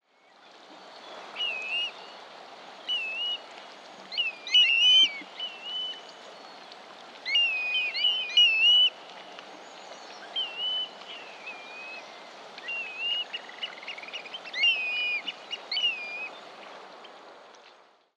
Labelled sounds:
Grey Plover (Pluvialis squatarola)
- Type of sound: call
- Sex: female, male
- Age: adult, juvenile
- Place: Touza das Aceñas, O Carreirón, Arousa, Pontevedra, Galicia, Spain
- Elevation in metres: 0
- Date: 2023-08-19 09:30